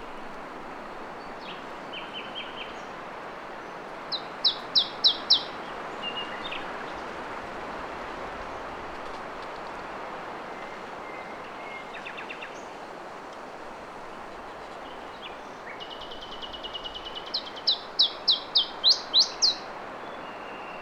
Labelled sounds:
Iberian Chiffchaff (Phylloscopus ibericus)
- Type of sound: song